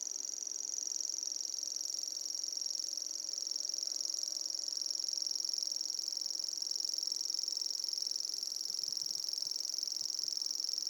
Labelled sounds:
Common Grasshopper Warbler (Locustella naevia)
- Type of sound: song